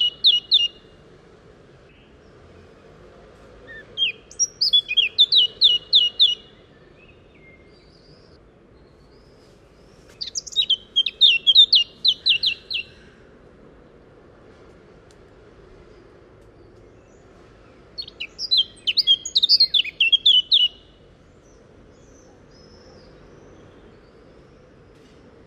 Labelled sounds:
Eurasian Blackcap (Sylvia atricapilla)
- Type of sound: song